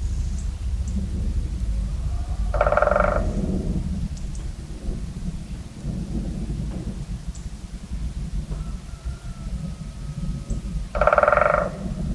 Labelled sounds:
Great Spotted Woodpecker (Dendrocopos major)